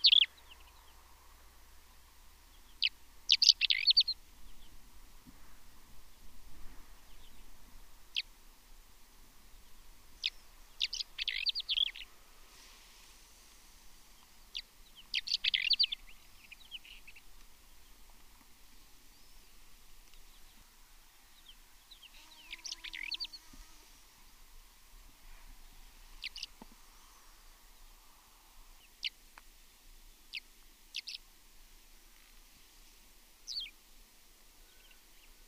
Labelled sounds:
Pied Wheatear (Oenanthe pleschanka)
- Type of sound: song and call